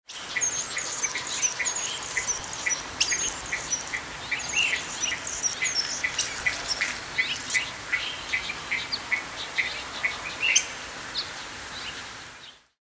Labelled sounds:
Virginia Rail (Rallus limicola)
- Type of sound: call
- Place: Rice Canyon, Chula Vista, San Diego County, California, United States
- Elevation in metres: 90
- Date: 2019-06-19 09:15